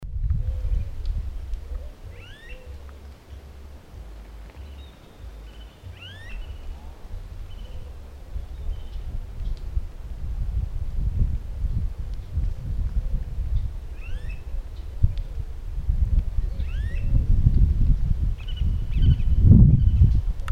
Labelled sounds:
Smooth-billed Ani (Crotophaga ani)
- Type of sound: call
- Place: Palmetto Point, Roatan, Bay Islands, Honduras
- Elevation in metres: 10
- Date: 2014-06-08 10:00